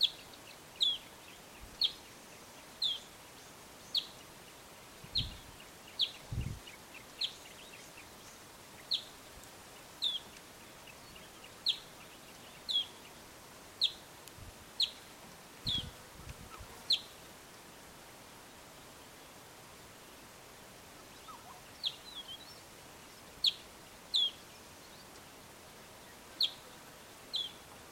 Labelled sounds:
Amethyst Sunbird (Chalcomitra amethystina)
- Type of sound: call